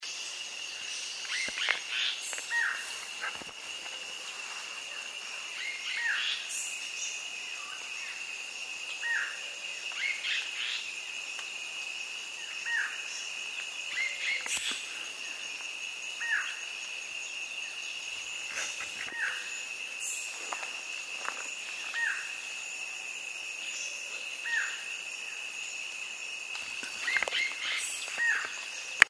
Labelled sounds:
Guianan Warbling Antbird (Hypocnemis cantator)
- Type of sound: song
- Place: Brownsweg, Brokopondo, Suriname
- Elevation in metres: 500
- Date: 2017-11-14 06:48